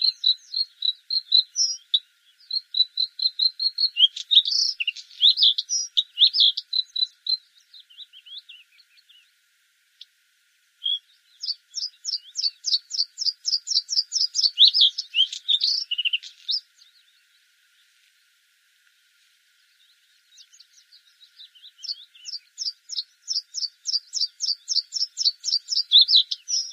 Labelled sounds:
Bluethroat (Luscinia svecica)
- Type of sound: song